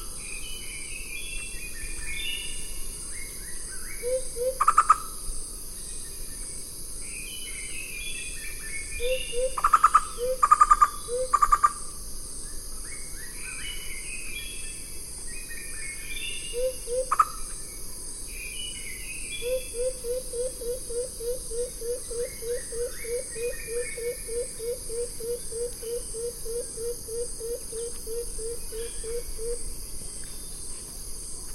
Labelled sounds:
Black Laughingthrush (Melanocichla lugubris)
- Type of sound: song